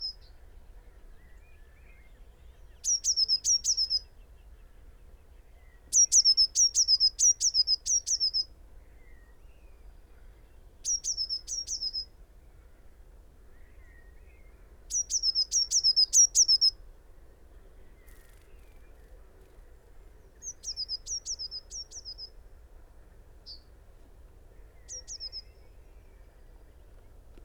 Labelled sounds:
Eurasian Blue Tit (Cyanistes caeruleus)
- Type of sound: call
- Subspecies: obscurus
- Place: Ryedale District, (near West Heslerton), North Yorkshire, England, United Kingdom
- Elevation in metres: 170
- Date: 2020-04-07 06:46